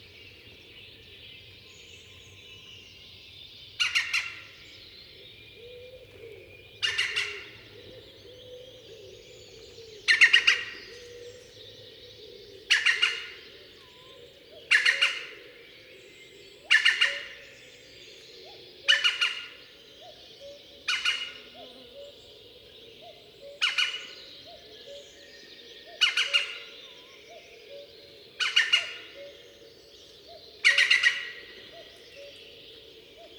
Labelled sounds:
European Green Woodpecker (Picus viridis)
- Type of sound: alarm call